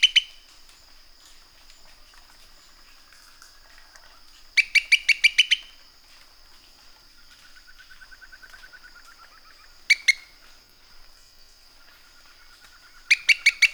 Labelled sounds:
White-eyed Tody-Tyrant (Hemitriccus zosterops)
- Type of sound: call